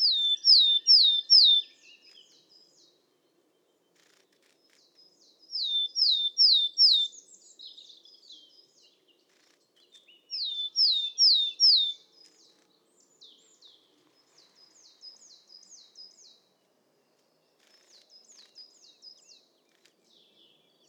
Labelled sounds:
Willow Tit (Poecile montanus)
- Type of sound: song